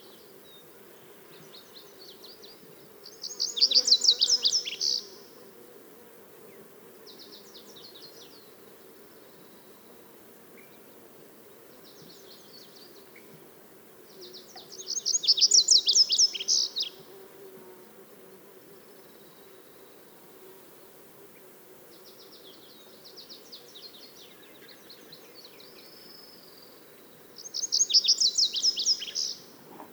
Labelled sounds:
Lazuli Bunting (Passerina amoena)
- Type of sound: song